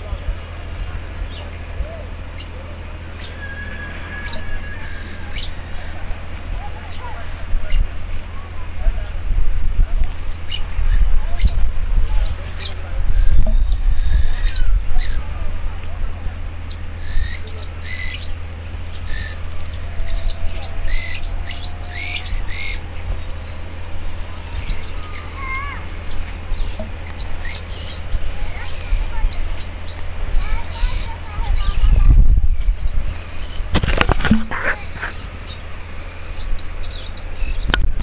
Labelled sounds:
Rufous Babbler (Argya subrufa)
- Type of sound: call